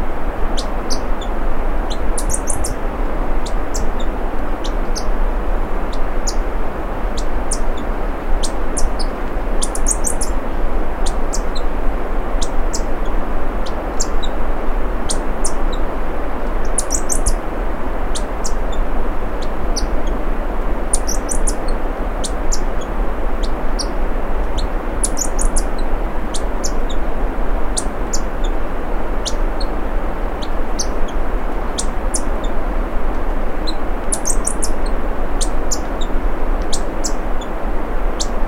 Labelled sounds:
Violet-throated Starfrontlet (Coeligena violifer)
- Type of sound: Song?